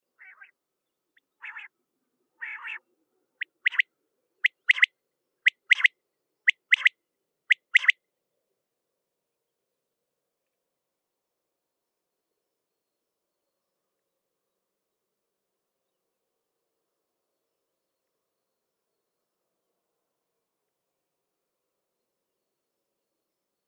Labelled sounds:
Common Quail (Coturnix coturnix)
- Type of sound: song
- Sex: male
- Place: Brytte, Rogsta, Hudiksvall County, Gävleborgs län, Sweden
- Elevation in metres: 20
- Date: 2021-06-14 02:25